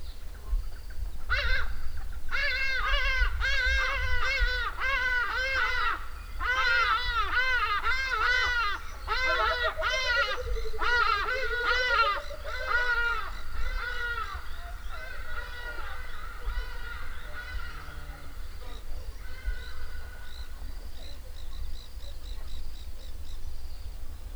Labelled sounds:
Hadada Ibis (Bostrychia hagedash)
- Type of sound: call
- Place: Mpala Safari Lodge, South Africa
- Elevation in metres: 360
- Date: 2018-11-10 19:01